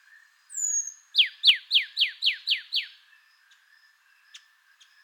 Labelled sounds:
Green-backed Sparrow (Arremonops chloronotus)
- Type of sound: song
- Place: Calakmul, Campeche, Mexico
- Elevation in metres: 240
- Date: 2016-08-17 08:00